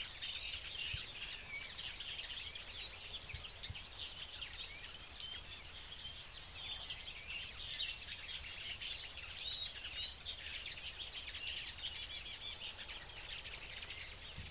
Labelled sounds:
Common Linnet (Linaria cannabina)